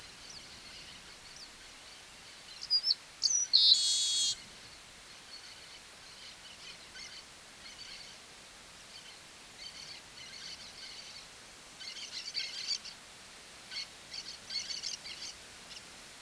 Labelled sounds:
Red-breasted Blackbird (Leistes militaris)
- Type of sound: song
- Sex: male
- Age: adult
- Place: Exaltacion, Yacuma, Departamento del Beni, Bolivia
- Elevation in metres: 140
- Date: 2022-12-10 15:59
- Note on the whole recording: This was a Red-breasted Blackbird type bird without the white brows. Whether it has to be treeated as a seperate species is very doubtful